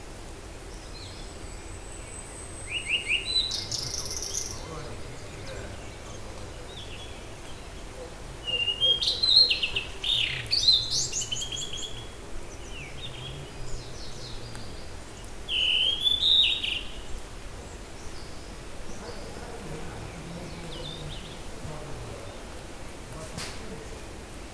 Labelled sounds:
Blue-and-white Flycatcher (Cyanoptila cyanomelana)
- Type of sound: song